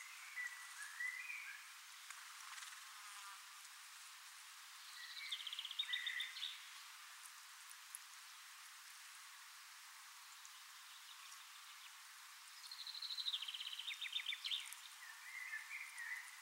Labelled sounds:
Yellowhammer (Emberiza citrinella)
- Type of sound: song